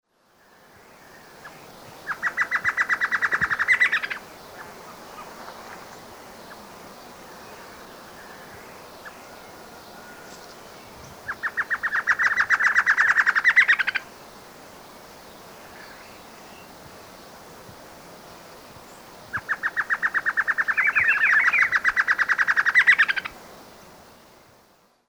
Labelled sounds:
Chapman's Antshrike (Thamnophilus zarumae)
- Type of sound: duet
- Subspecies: zarumae
- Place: Loja: Celica-Macará road, Ecuador
- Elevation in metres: 1300